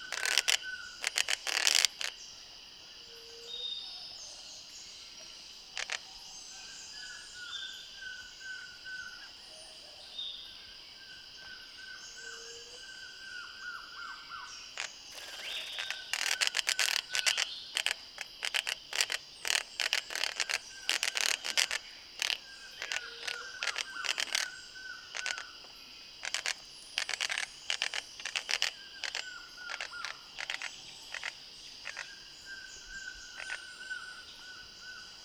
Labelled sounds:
Scarlet-banded Barbet (Capito wallacei)
- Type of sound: call